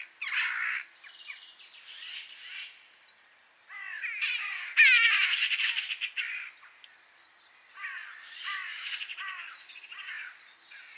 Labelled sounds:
Eurasian Magpie (Pica pica)
- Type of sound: alarm call